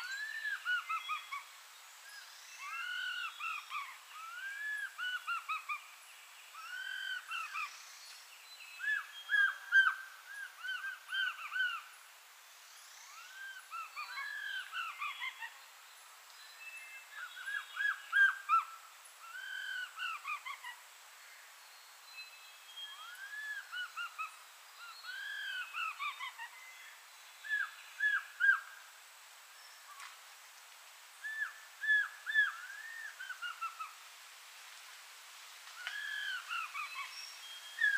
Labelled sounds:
Collared Trogon (Trogon collaris)